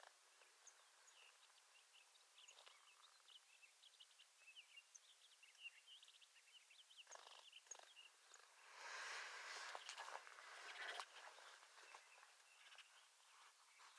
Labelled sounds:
Juniper Titmouse (Baeolophus ridgwayi)